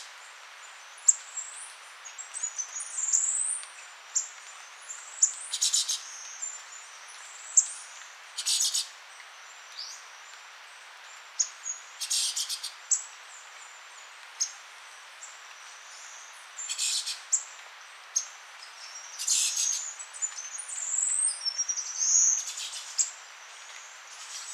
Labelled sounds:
Ochre-breasted Tanager (Chlorothraupis stolzmanni)
- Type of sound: call